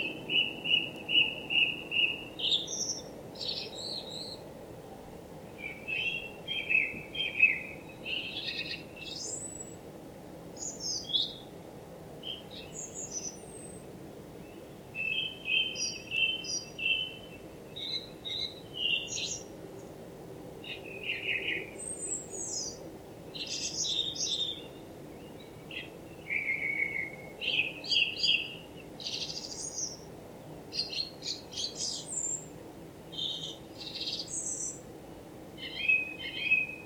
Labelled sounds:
Song Thrush (Turdus philomelos)
- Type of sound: song